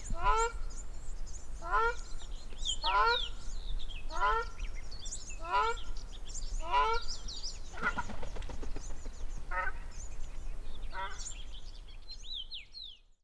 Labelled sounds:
Ruddy Shelduck (Tadorna ferruginea)
- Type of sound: alarm call